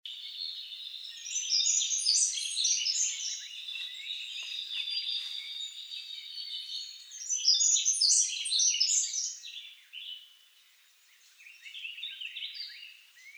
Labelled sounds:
Rufous-browed Wren (Troglodytes rufociliatus)
- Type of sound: song
- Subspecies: rehni
- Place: Campamento El Triunfo, Chiapas, Mexico
- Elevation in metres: 2000
- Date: 2015-03-24 08:13
- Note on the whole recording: not seen; interval shortened at 1:30